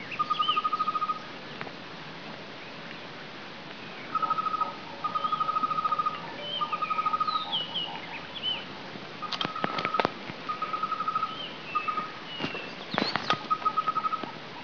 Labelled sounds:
Green Tinkerbird (Pogoniulus simplex)
- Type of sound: call
- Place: Massinga, Inhambane, Mozambique
- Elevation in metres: 90
- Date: 2013-03-22 07:05